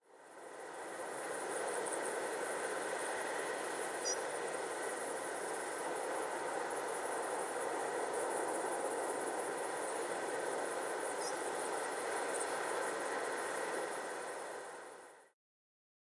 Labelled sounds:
Spotted Flycatcher (Muscicapa striata)
- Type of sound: nocturnal flight call
- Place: Landsort, Nynäshamn Municipality, Stockholms län, Sweden
- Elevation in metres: 10
- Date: 2021-08-30 02:00